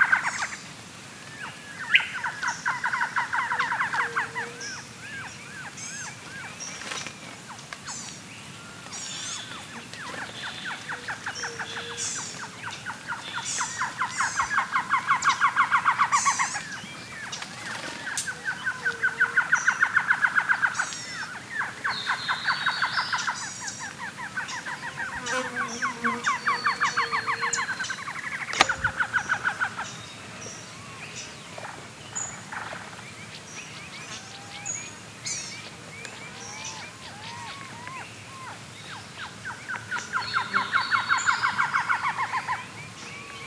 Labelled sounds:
Citreoline Trogon (Trogon citreolus)
- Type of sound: song